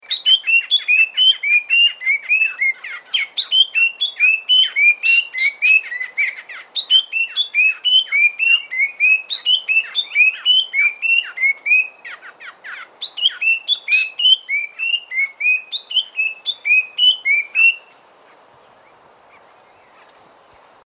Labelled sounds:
Brown-capped Babbler (Pellorneum fuscocapillus)
- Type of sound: song
- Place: Sinharaja NP, Ratnapura, Sri Lanka
- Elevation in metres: 500
- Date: 2014-12-14